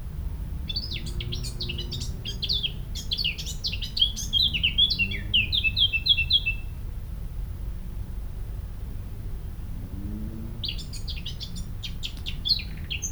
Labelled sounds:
Eurasian Blackcap (Sylvia atricapilla)
- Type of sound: song